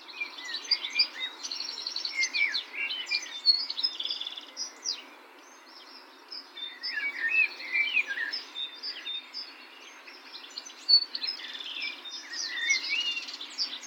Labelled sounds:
European Goldfinch (Carduelis carduelis)